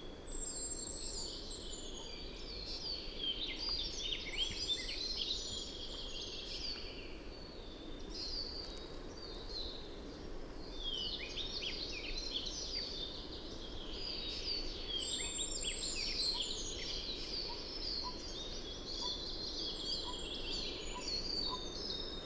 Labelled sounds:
Rustic Bunting (Emberiza rustica)
- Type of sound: song